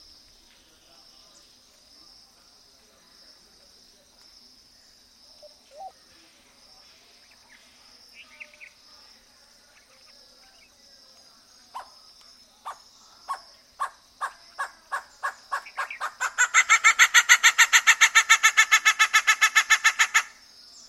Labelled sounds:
Sri Lanka Grey Hornbill (Ocyceros gingalensis)